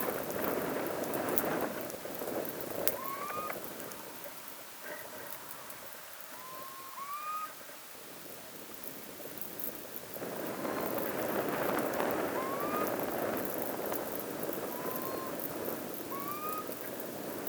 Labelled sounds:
Little Owl (Athene noctua)